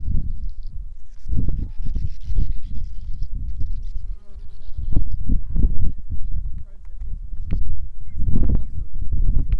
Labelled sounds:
Sand Martin (Riparia riparia)
- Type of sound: call
- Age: adult, juvenile
- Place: Great Britain (near Bournemouth), Dorset, England, United Kingdom
- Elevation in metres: 0
- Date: 2020-07-07 09:30
- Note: Unmodified recording using Tascam DR-05x Both adults and Juvs contact calling in large flock feeding over the reedbeds